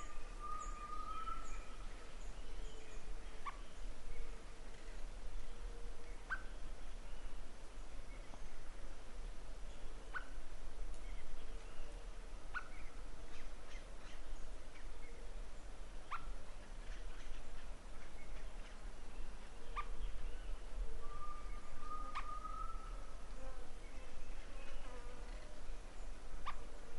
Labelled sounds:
Creamy-bellied Thrush (Turdus amaurochalinus)
- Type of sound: call